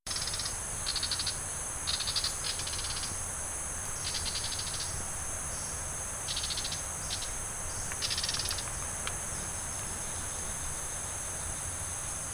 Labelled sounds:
Bay Wren (Cantorchilus nigricapillus)
- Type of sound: alarm call, call
- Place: Torti, Panama
- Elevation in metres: 120
- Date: 2017-12-21 16:59
- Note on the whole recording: An up-close encounter with a scolding Bay Wren. I heard a pair of Bay Wrens calling as they foraged, moved to within about 8 m of them, and then remained motionless. One of them flew to within 1 m of me, evidently not seeing me, at about 1:39 here. He (I'll call him a "he" here) saw me and increased the intensity, volume, and type of call (starting at 3:00); he cocked his head and looked at me several times. His mate approached and, more half-heartedly, joined in (starting at 3:40). They decreased their calling (starting at 4:07), then lost interest altogether and moved away